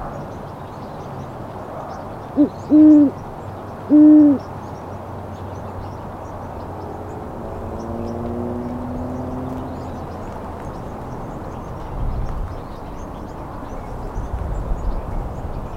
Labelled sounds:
Great Horned Owl (Bubo virginianus)
- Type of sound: song